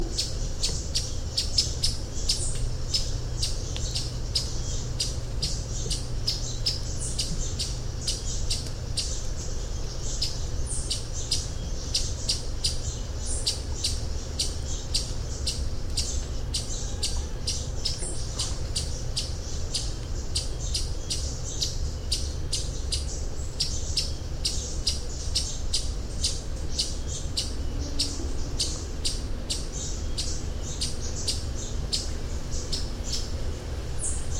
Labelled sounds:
Ovenbird (Seiurus aurocapilla)
- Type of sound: call
- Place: Ixhuatlan del Sureste, Veracruz, Mexico
- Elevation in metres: 30
- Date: 2015-11-04 17:00